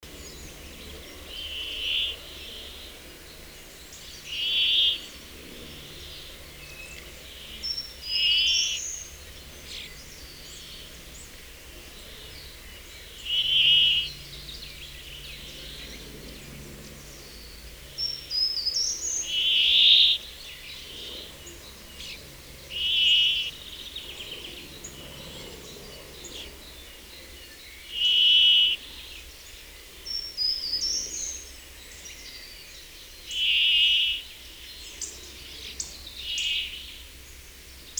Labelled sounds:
Brambling (Fringilla montifringilla)
- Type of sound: song
- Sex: male
- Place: Jabłonna (near Gmina Jabłonna), Legionowo County, Masovian Voivodeship, Poland
- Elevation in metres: 80
- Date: 2013-04-17 14:00
- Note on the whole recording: Singing one bird from some hundreds migrating/feeding on migration flock